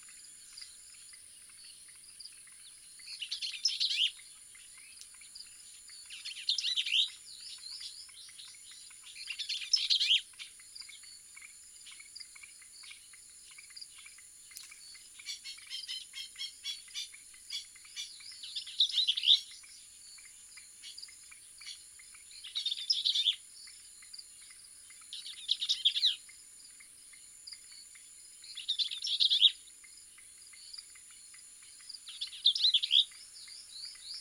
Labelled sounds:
Bell's Vireo (Vireo bellii)
- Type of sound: song